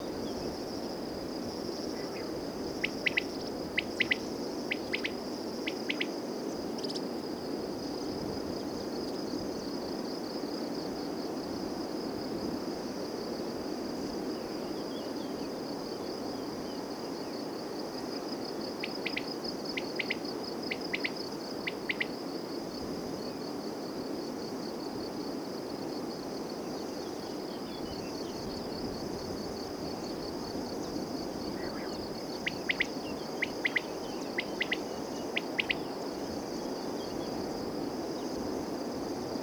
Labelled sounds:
Common Quail (Coturnix coturnix)
- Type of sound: song
- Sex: male
- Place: Longueira, Odemira, Beja, Portugal
- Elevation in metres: 50
- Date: 2020-07-21 11:30